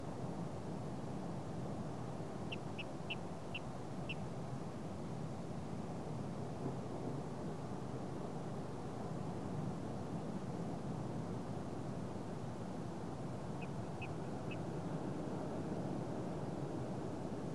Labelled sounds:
Water Rail (Rallus aquaticus)
- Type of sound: nocturnal flight call, pips
- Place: Ballyvoge, Cork, County Cork, Ireland
- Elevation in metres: 50
- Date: 2022-03-24 02:30